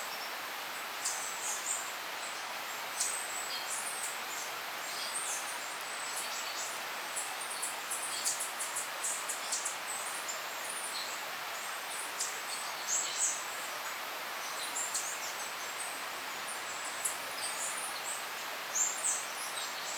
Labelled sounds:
Ashy-throated Bush Tanager (Chlorospingus canigularis)
- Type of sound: call